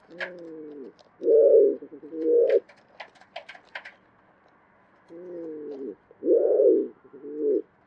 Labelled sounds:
Common Wood Pigeon (Columba palumbus)
- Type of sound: call
- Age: adult
- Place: Berlin-Kreuzberg, Germany
- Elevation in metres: 40
- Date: 2023-05-26 09:09
- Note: Common woodpigeon (Columba palumbus): Calls. Urban enviroment with maple, poplar, basswood and plane trees, and also some bushes and lawns. Olympus WS-853; Gain: 5 dB; NR: Yes (-12 dB); HPF: No; LPF: No. Weather: Fair sky, light wind nw, 12° C